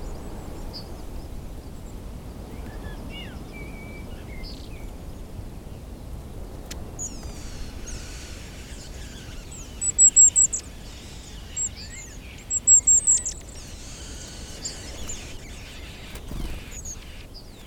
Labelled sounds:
Long-tailed Tit (Aegithalos caudatus)